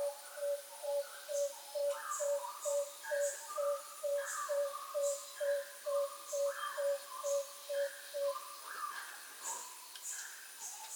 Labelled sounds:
Tawny-bellied Screech Owl (Megascops watsonii)
- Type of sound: song